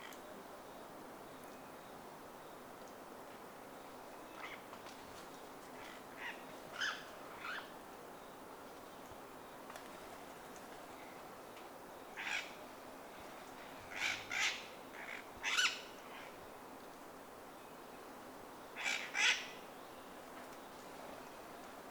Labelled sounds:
Scarlet-fronted Parakeet (Psittacara wagleri)
- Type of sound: call